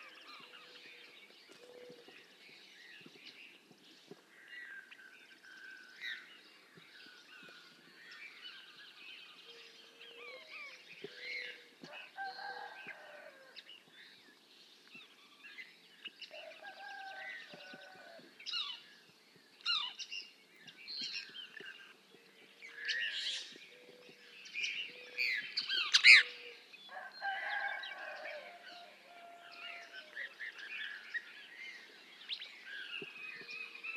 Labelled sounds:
Cassin's Kingbird (Tyrannus vociferans)
- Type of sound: call